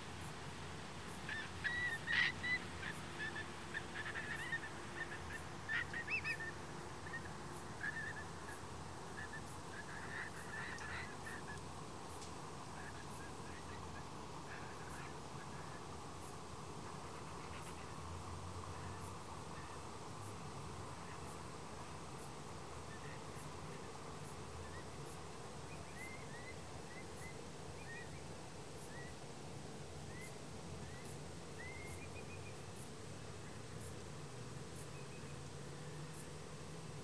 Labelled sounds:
Eurasian Whimbrel (Numenius phaeopus)
- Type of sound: nocturnal flight call